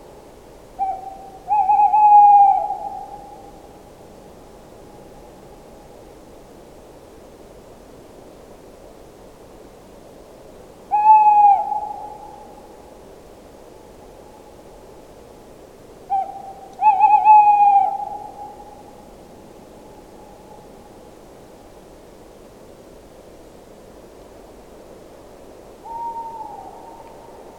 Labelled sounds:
Tawny Owl (Strix aluco)